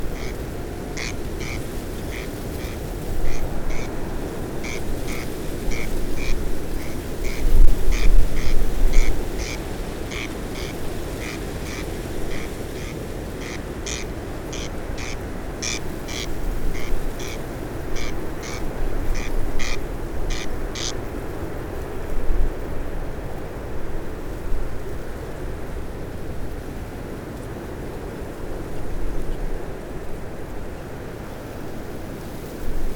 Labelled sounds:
Corn Crake (Crex crex)
- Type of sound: song
- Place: Kilchoman, Argyll and Bute, Scotland, United Kingdom
- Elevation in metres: 0
- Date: 2018-05-19 21:00